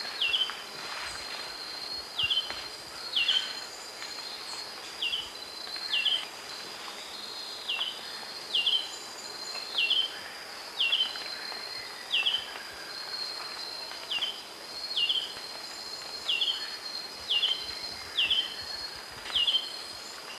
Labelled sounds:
Guianan Tyrannulet (Zimmerius acer)
- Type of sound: dawn song